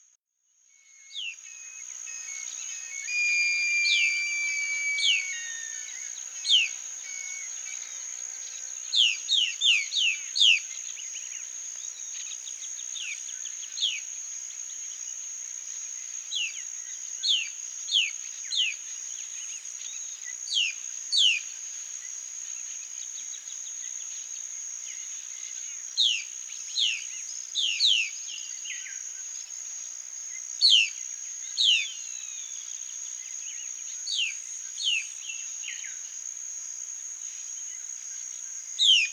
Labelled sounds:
Great Black Hawk (Buteogallus urubitinga)
- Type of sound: song
- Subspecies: urubitinga
- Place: Finca La Envidia, Vereda Puna Puna, Tame, Arauca, Colombia
- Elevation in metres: 305
- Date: 2015-04-03 06:05